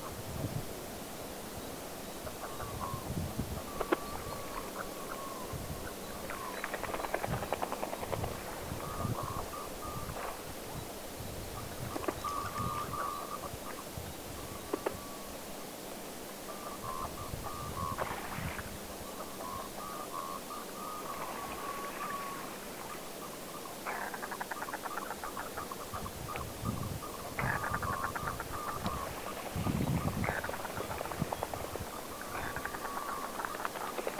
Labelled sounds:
Common Merganser (Mergus merganser)
- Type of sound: call